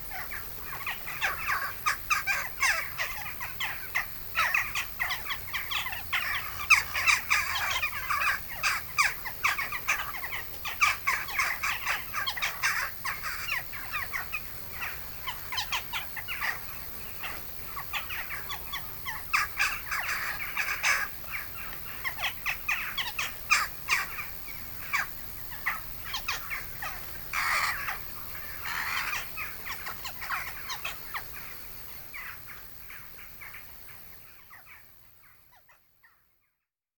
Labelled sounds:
Western Jackdaw (Coloeus monedula)